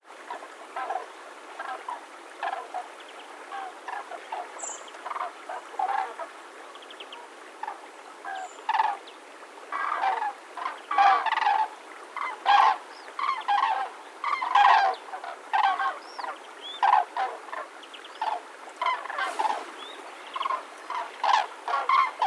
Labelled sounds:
Common Crane (Grus grus)
- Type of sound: flight call
- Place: Wetteraukreis (near Bad Vilbel), Darmstadt, Hessen, Germany
- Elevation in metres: 110
- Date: 2022-01-01 10:30
- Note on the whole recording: 42 Vögel überfliegend richtung süden